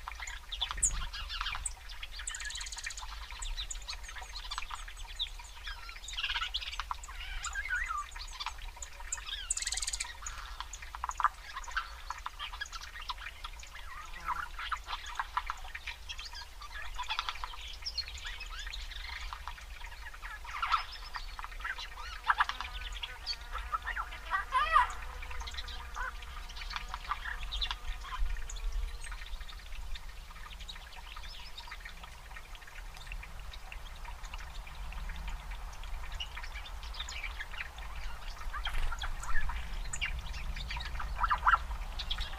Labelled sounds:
Eurasian Jay (Garrulus glandarius)
- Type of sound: song